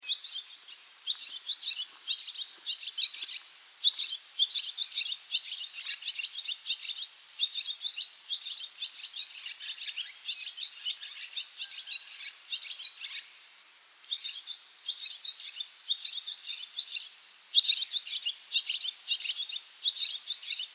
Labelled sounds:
Barn Swallow (Hirundo rustica)
- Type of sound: dawn song
- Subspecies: erythrogaster
- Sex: male
- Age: adult
- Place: Presa Peñitas, near Madera, Chihuahua, Mexico
- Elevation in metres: 2100
- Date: 2021-08-10 06:19
- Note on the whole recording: song from perched bird near a nesting area; not seen while actually singing from inside a 5 m oak tree (but seen repeatedly in the area)